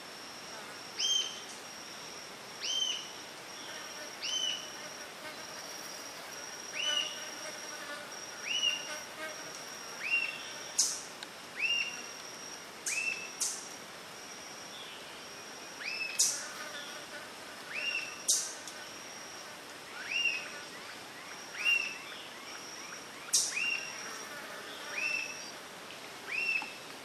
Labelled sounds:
Rufous-tailed Jacamar (Galbula ruficauda)
- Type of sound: call
- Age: adult
- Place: Fazenda São Miguel, Itajá, Goiás, Brazil
- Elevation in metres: 550
- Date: 2023-10-19 8:07
- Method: in the hand